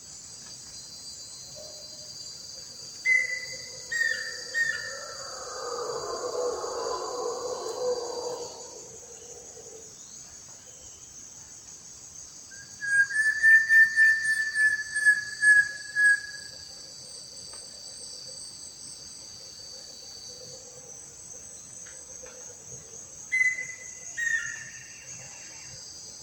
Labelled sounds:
Streak-chested Antpitta (Hylopezus perspicillatus)
- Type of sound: song